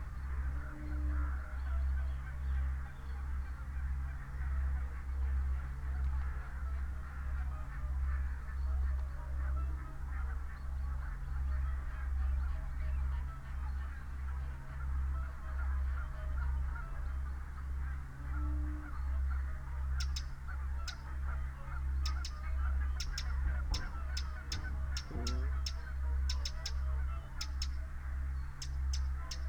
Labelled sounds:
Barnacle Goose (Branta leucopsis)